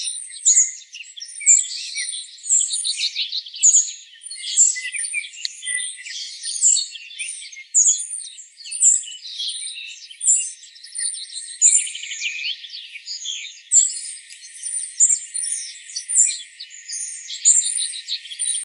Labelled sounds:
European Robin (Erithacus rubecula)
- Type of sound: call